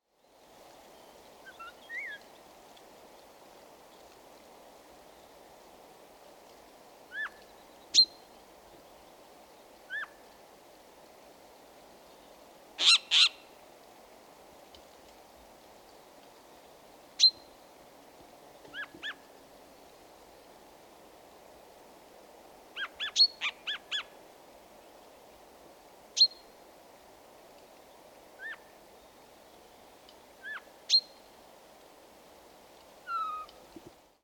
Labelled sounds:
Siberian Jay (Perisoreus infaustus)
- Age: adult
- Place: Mora Municipality, Dalarna County, Sweden
- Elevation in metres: 320
- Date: 2023-05-13 11:35
- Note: Seen feeding, lifting from the side of the road with a Zootoca vivipara in it's beak (spotted from car). Playback used shortly to see if it would come back for better views